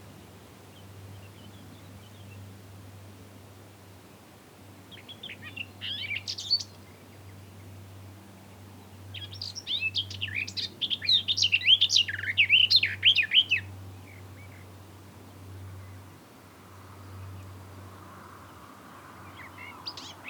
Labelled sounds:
Garden Warbler (Sylvia borin)
- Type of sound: song